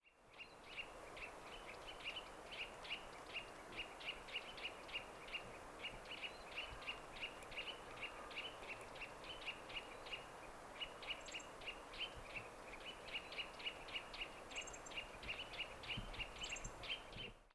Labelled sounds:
Eurasian Nuthatch (Sitta europaea)
- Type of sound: call
- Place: Bat-Ulzii, Övörkhangai, Mongolia
- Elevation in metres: 1900
- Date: 2019-07-18 06:30